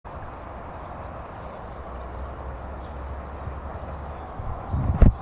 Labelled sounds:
White Wagtail (Motacilla alba)
- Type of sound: flight call
- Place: parque del alamillo, sevilla, andalucía, Spain
- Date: 2014-10-25